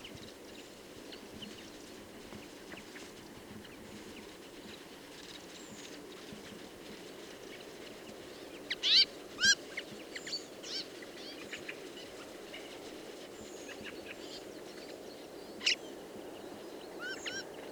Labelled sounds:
Fieldfare (Turdus pilaris)
- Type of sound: flight call